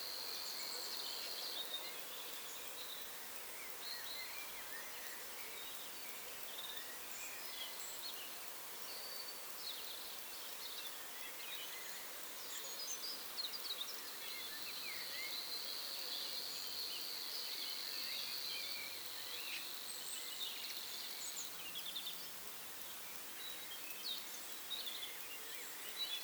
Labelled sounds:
Savi's Warbler (Locustella luscinioides)